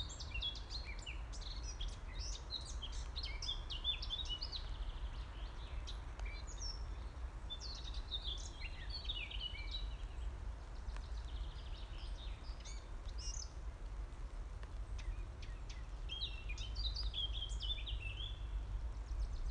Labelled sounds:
Eurasian Blackcap (Sylvia atricapilla)
- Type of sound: song